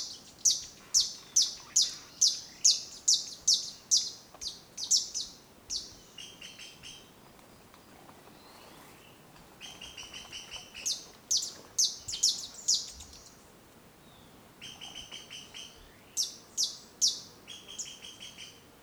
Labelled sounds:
Brown Violetear (Colibri delphinae)
- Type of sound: song